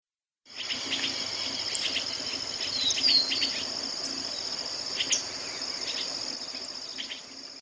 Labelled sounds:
Forbes's Blackbird (Anumara forbesi)
- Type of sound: call
- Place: Sítio São Pedro, Martins Soares, Minas Gerais, Brazil
- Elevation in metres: 700
- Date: 2009-01-03 09:18
- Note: Flock of 6 individuals